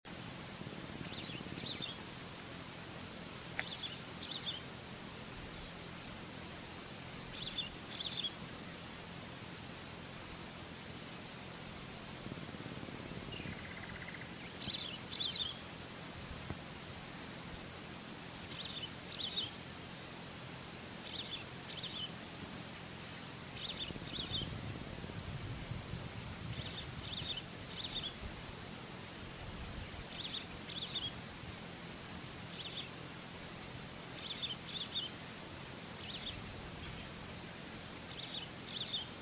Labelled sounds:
Grey Honeyeater (Conopophila whitei)
- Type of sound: call
- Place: Turee Creek Station, Western Australia, Australia
- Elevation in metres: 550
- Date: 2014-04-06 10:05